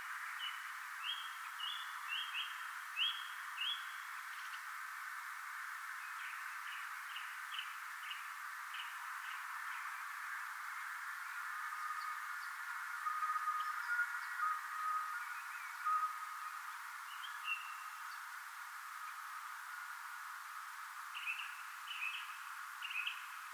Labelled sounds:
Song Thrush (Turdus philomelos)
- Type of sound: song